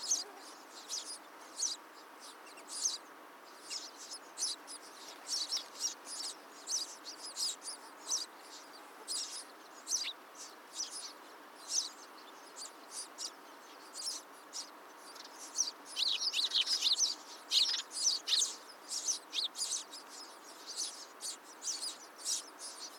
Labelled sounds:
Spanish Sparrow (Passer hispaniolensis)